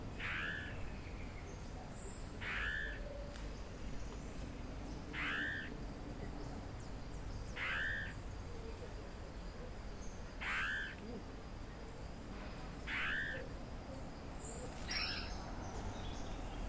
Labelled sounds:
Spot-breasted Antvireo (Dysithamnus stictothorax)
- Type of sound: call
- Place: Jardim Botânico de Rio de Janeiro/Rio de Janeiro/Brasil, Brazil
- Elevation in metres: 10
- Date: 2016-06-12 09:00